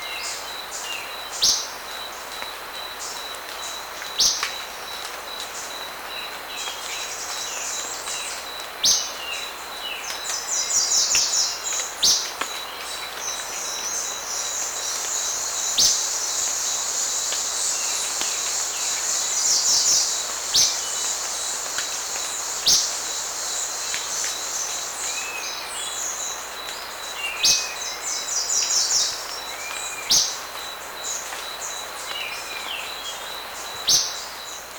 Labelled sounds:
Slate-throated Whitestart (Myioborus miniatus)
- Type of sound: song